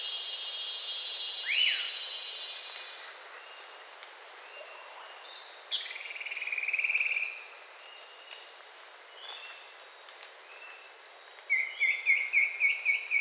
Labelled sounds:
Lawrence's Thrush (Turdus lawrencii)
- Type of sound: song
- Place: Pico da Caboclo, Brazil
- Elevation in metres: 80
- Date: 2020-09-22 10:30
- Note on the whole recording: Same ind. as XC591837